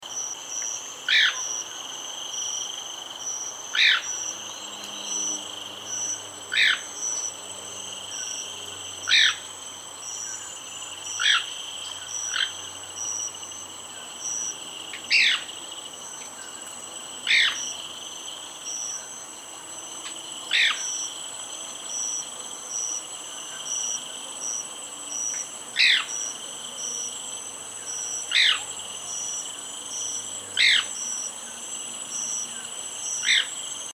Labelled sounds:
White-collared Manakin (Manacus candei)
- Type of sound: call
- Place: La Selva biological station, Heredia, Costa Rica
- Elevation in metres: 60
- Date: 2019-01-31